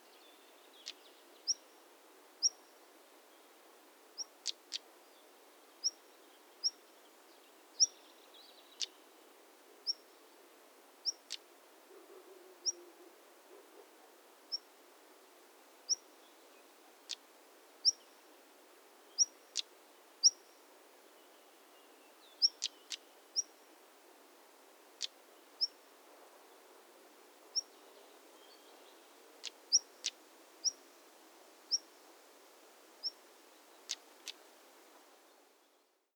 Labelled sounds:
European Stonechat (Saxicola rubicola)